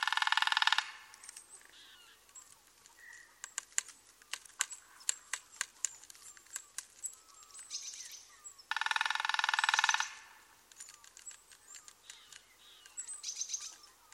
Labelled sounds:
Lesser Spotted Woodpecker (Dryobates minor)
- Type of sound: drumming